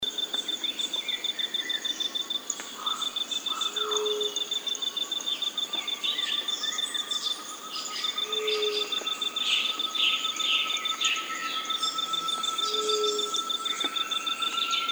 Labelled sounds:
Cryptic Antthrush (Chamaeza meruloides)
- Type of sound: call, song
- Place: Serra do Mar State Park. Santa Virgínia, Brazil
- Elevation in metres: 900
- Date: 1998-12-31 07:30